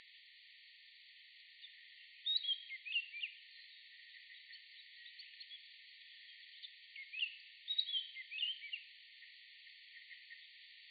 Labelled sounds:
Brown-backed Scrub Robin (Cercotrichas hartlaubi)
- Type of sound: song
- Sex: male
- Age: adult
- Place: Yaoundé, Mount Nkolondoum slope, Cameroon
- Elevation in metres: 950
- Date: 2023-04-23 16:00
- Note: Bird singing in a tree from perch in agricutural land, relatively recently deforested. It was sitting still for long period. It is territorial, last year it was also here